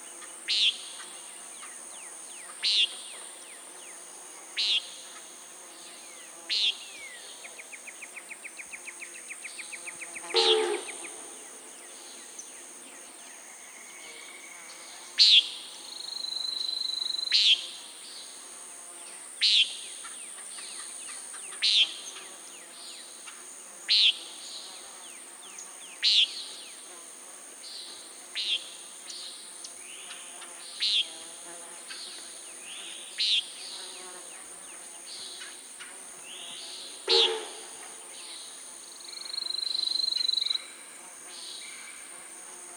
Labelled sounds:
Common Nighthawk (Chordeiles minor)
- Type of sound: flight call